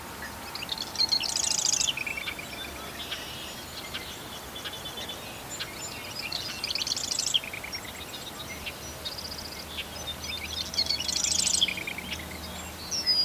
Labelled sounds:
Marsh Wren (Cistothorus palustris)
- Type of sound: song
- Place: Hawk Rise Sanctuary (near Linden), Union County, New Jersey, United States
- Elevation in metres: 0
- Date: 2020-05-14 07:00